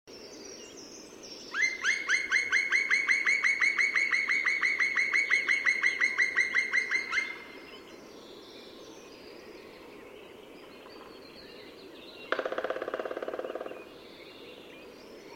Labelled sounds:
Black Woodpecker (Dryocopus martius)
- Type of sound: call, drumming
- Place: Älgarås, Tibro, Västergötland, Sweden
- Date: 2011-04-10 06:46